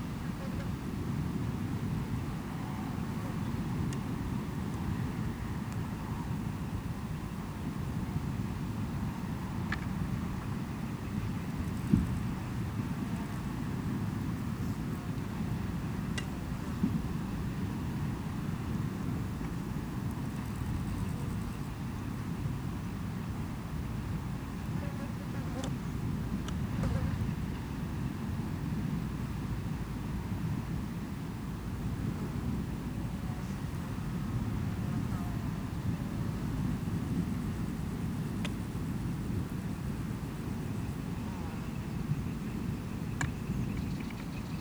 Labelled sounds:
Italian Dune Grasshopper (Omocestus uvarovi)
- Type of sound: calling song